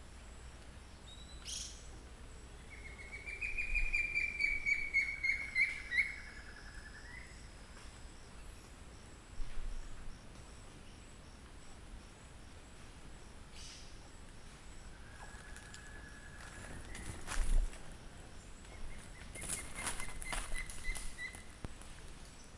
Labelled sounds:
Cocoa Woodcreeper (Xiphorhynchus susurrans)
- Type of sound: song